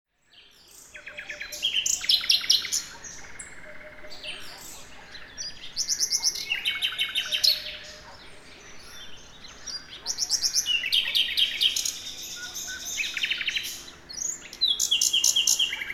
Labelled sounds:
Common Nightingale (Luscinia megarhynchos)
- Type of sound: song
- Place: Serres, Central Macedonia, Makedonia Thraki, Greece
- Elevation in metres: 30
- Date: 2017-04-13 07:00